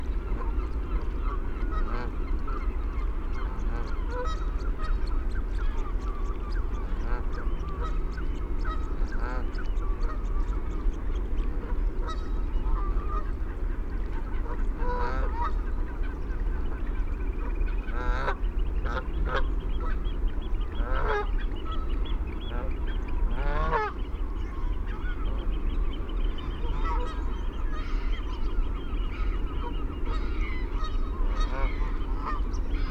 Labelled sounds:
Canada Goose (Branta canadensis)
- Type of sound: call
- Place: Suffolk Coastal District (near Gedgrave), Suffolk, England, United Kingdom
- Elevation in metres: 0
- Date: 2002-03-29
- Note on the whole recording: Canada goose soundscape ... Belpers Lagoon ... RSPB Havergate Island ... some ear rattling background noise ... recorded early morning ... time edited